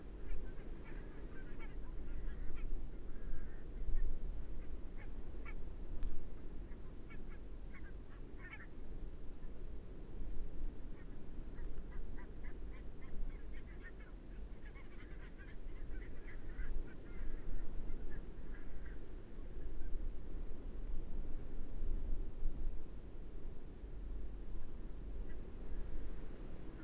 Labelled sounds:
Barnacle Goose (Branta leucopsis)
- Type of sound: call, flight call
- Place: Caerlaverock, Dumfries and Galloway, Scotland, United Kingdom
- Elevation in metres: 10
- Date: 2022-01-28 13:20
- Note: Barnacle geese calls ... dpa 4060s in parabolic to MixPre3 ... not edited ... background noise ... from a hide